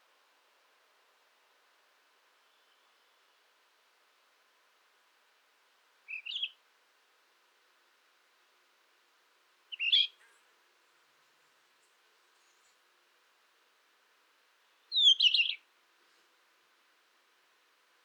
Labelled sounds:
Yellow-rumped Flycatcher (Ficedula zanthopygia)
- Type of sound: song